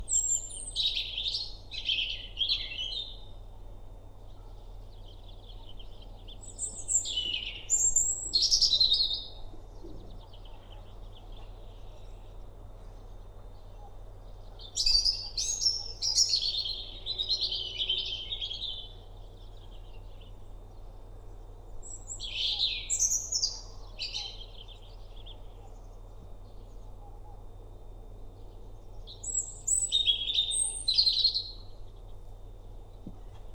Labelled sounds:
European Robin (Erithacus rubecula)
- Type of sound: song
- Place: Baggböle, Umeå, Västerbottens län, Sweden
- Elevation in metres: 10
- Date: 2017-04-08 07:00